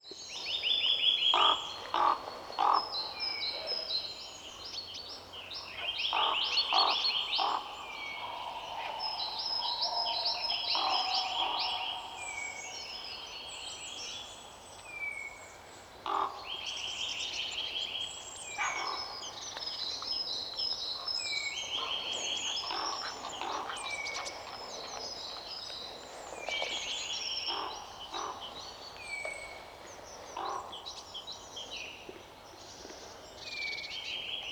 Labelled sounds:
Northern Raven (Corvus corax)
- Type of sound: call, duet, song
- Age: adult
- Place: Dyreborg Skov, Faaborg, Faaborg-Midtfyn Municipality, Region of Southern Denmark, Denmark
- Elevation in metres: 10
- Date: 2023-02-28 11:00
- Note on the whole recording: Two birds, probably a couple, came flying over the forest, and landed in the top of a tre. Then they started calling intensivly - "smalltalk". Both birds were calling - like a duet